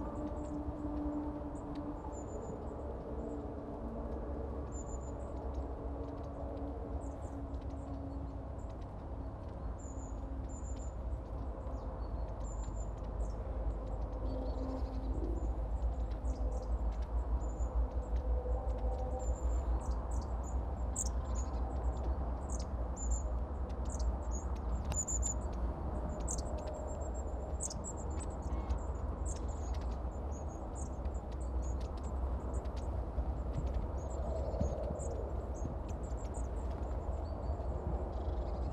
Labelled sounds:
Long-tailed Tit (Aegithalos caudatus)
- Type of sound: call
- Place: Mykolaiv, Mykolaivs'kyi district, L'vivs'ka oblast, Ukraine
- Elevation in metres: 280
- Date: 2023-02-16 13:00